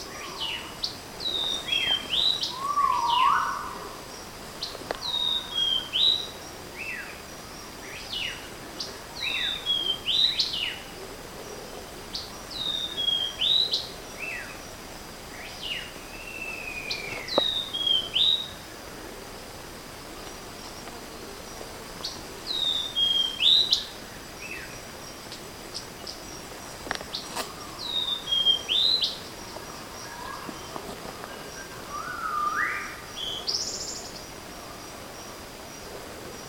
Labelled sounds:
Yellow-breasted Boatbill (Machaerirhynchus flaviventer)
- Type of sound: call